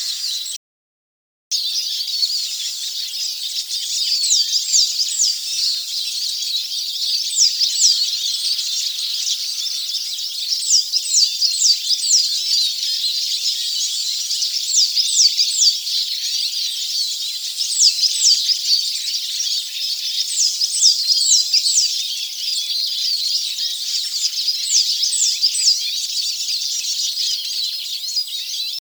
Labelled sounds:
Coal Tit (Periparus ater)
- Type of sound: song